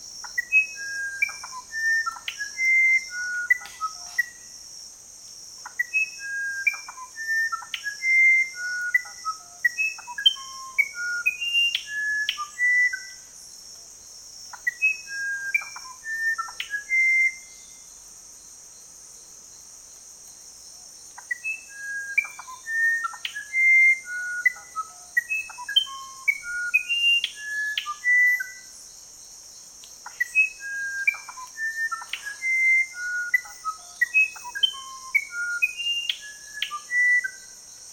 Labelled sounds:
Musician Wren (Cyphorhinus arada)
- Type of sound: song